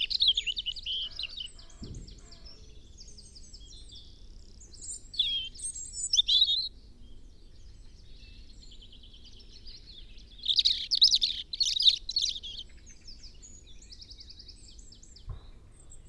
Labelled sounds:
European Robin (Erithacus rubecula)
- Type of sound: song